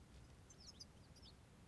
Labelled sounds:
European Goldfinch (Carduelis carduelis)
- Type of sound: call
- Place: Gmina Rydzyna (near Dąbcze), leszczyński, wielkopolskie, Poland
- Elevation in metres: 90
- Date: 2019-08-18 07:05